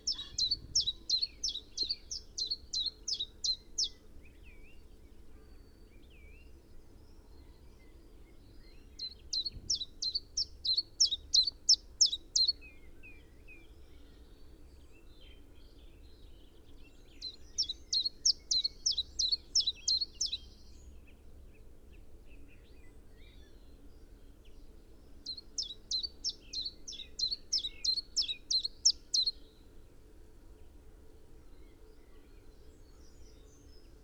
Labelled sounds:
Common Chiffchaff (Phylloscopus collybita)
- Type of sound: song